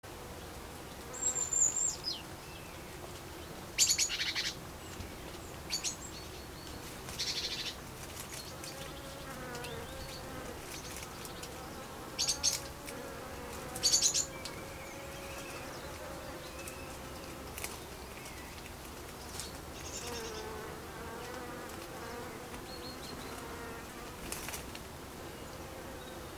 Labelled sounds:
Great Tit (Parus major)
- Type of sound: call
- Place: Vorotynsky District, Nizhny Novgorod Oblast, Russian Federation
- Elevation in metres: 70
- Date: 2019-08-21 07:00